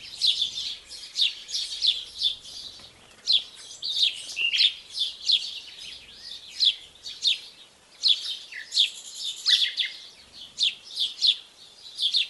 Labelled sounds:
House Sparrow (Passer domesticus)